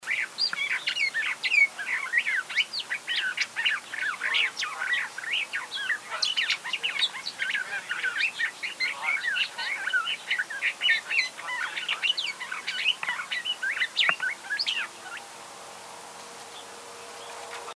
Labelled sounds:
Bendire's Thrasher (Toxostoma bendirei)
- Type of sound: song
- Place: Santa Cruz Flats, Eloy, Pinal County, Arizona, United States
- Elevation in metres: 480
- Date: 2018-01-13 11:10
- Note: Same bird as XC409662, XC409664